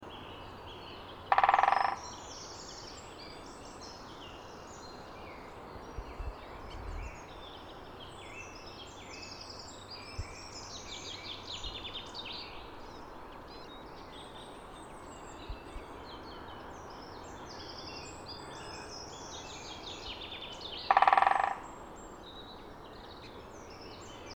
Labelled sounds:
Great Spotted Woodpecker (Dendrocopos major)
- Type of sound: drumming
- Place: Dwingelderveld, Drenthe, Netherlands
- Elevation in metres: 13
- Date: 2009-03-17